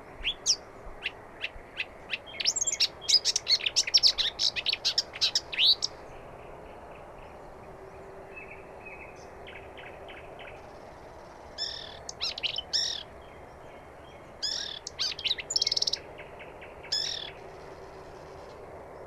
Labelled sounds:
Marsh Warbler (Acrocephalus palustris)
- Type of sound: song